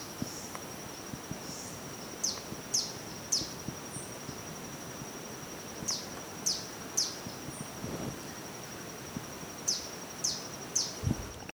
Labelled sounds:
Brown Violetear (Colibri delphinae)
- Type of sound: song